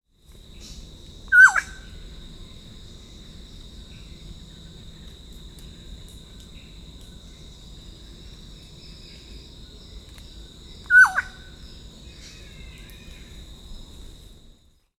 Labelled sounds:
Hornbill Friarbird (Philemon yorki)
- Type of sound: call
- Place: Mona Mona, Mareeba Shire, Queensland, Australia
- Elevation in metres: 460
- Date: 2023-02-09 08:00